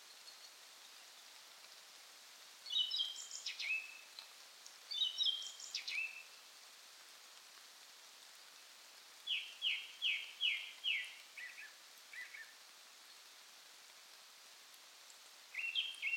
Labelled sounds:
Song Thrush (Turdus philomelos)
- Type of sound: song